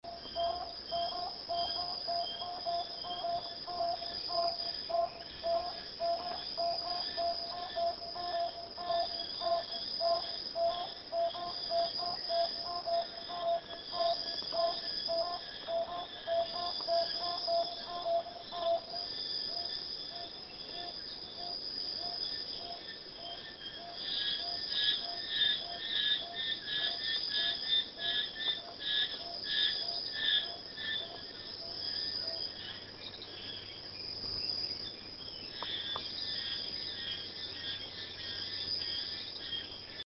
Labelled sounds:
Toucan Barbet (Semnornis ramphastinus)
- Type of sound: song
- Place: Mashpi Lodge - Quito, Pichincha, Ecuador
- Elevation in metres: 850
- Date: 2019-12-23 08:30